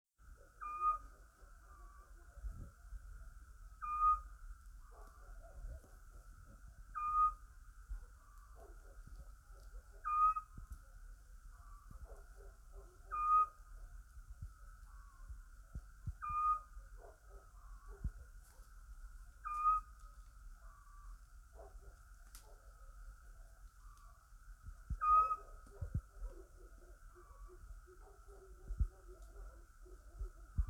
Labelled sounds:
Eurasian Scops Owl (Otus scops)
- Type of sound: Athene noctua, De fondo podemos apreciar como canta otra rapaz nocturna, aberran
- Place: Montes del Guadiana (near Chillón), Ciudad Real, Castilla-La Mancha, Spain
- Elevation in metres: 500
- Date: 2020-04-04 00:06
- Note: Buenas, la grabación no fue modificada. El tipo de vegetacion donde se posó el Autillo es una Alameda, de pequeña extensión, unos 150 metros donde alberga unos 30 álamos, también hay cerca Quejigos, Coscojas y Zarzas y zona de Pradoñ El Autillo antes de posarse en lo alto de un Alamo hizo dos desplazamientos anteriormente, llegando a posarse justo encima a unos 20 metros, después realizó un pequeño desplazamiento a otro Alamo y finalmente se marchó hacia otro punto más lejano. Mi Posicion fue de pie manteniéndome inmóvil